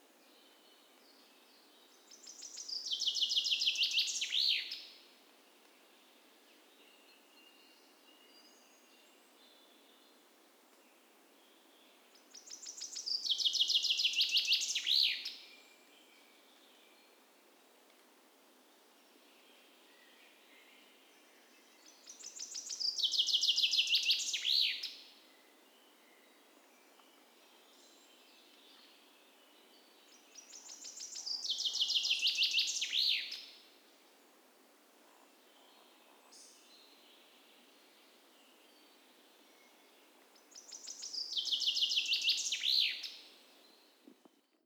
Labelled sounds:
Common Chaffinch (Fringilla coelebs)
- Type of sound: song